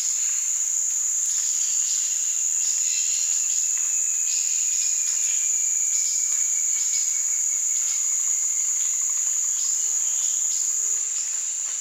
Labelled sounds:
Zimmer's Woodcreeper (Dendroplex kienerii)
- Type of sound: song